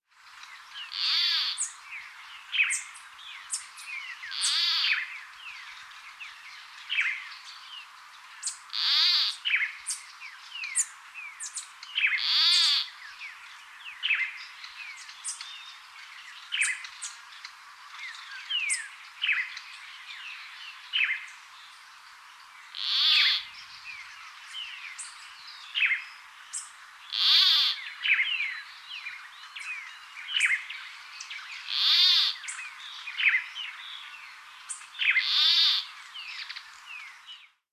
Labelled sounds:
Peruvian Plantcutter (Phytotoma raimondii)
- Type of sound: song?
- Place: Bosque Pomac, Lambayeque, Peru
- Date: 2007-12-24 12:40
- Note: ID certainty 100%. (Archiv. tape 521 side A track 62 seq. A)